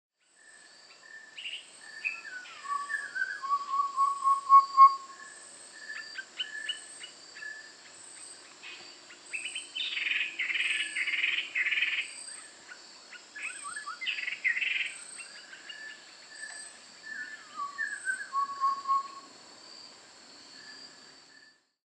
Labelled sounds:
Black-throated Babbler (Stachyris nigricollis)
- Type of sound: call, song
- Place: Swamp loop. Taman Negara, Pahang, Malaysia
- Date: 2014-06-04 17:00